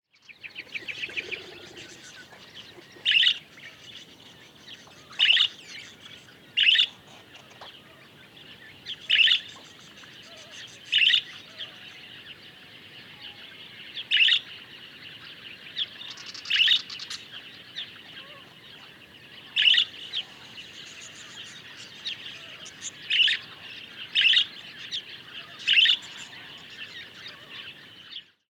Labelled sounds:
Budgerigar (Melopsittacus undulatus)
- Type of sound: call
- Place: Paroo Darling National Park, New South Wales, Australia
- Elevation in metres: 120
- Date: 2020-08-31 09:30